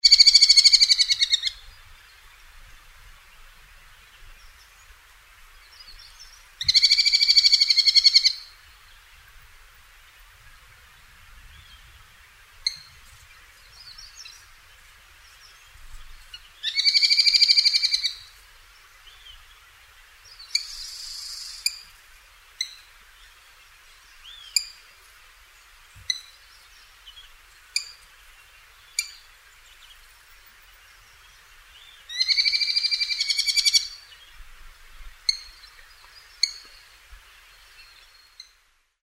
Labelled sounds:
Merlin (Falco columbarius)
- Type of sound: call
- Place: Nesowadnehunk Field, Baxter State Park, Maine, United States
- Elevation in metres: 384
- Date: 2014-06-25 12:57